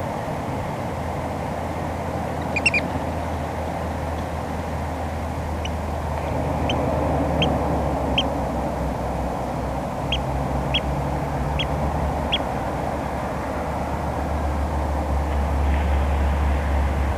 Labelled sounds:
Eurasian Oystercatcher (Haematopus ostralegus)
- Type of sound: call, nocturnal flight call
- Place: Ireland (near Ballyvoge), Cork, County Cork, Ireland
- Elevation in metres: 50
- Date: 2021-08-26 03:00